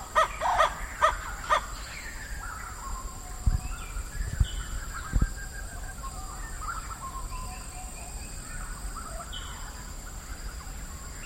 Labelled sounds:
Spangled Kookaburra (Dacelo tyro)